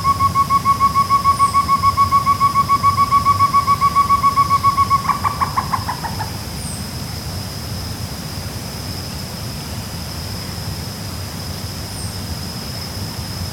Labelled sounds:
Short-tailed Antthrush (Chamaeza campanisona)
- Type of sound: song